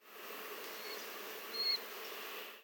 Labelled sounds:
Little Grebe (Tachybaptus ruficollis)
- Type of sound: nocturnal flight call
- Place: Bardanac (near Pessac), Gironde, Nouvelle-Aquitaine, France
- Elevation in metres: 30
- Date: 2021-08-13 03:30